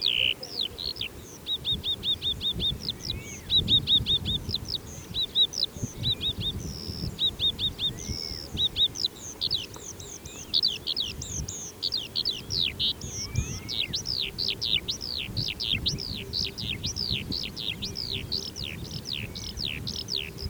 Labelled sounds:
Oriental Skylark (Alauda gulgula)
- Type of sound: song